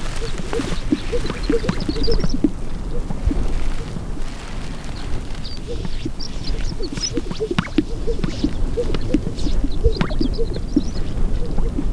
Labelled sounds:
Sage Grouse (Centrocercus urophasianus)
- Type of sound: song